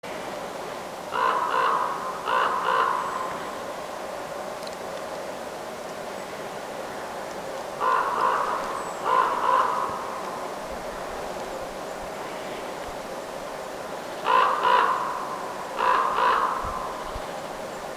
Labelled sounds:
Northern Raven (Corvus corax)
- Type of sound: flight call
- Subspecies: corax
- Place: Zvenigovskiy rayon, Respublika Mariy El, Russian Federation
- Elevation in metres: 80
- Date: 2015-03-14 10:30